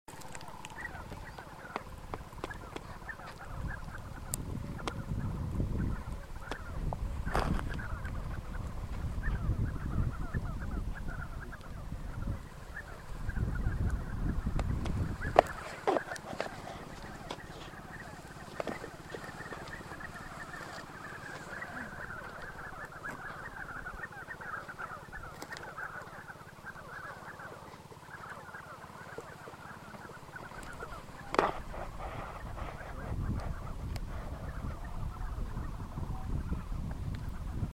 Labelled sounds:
Spotted Sandgrouse (Pterocles senegallus)
- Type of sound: flight call
- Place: Muntasar oasis, Oman
- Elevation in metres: 130
- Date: 2014-01-23 07:30
- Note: Flighting in to land in the desert close to the water source, we saw about 180 in total, sitting out on the gravel waiting to come in to drink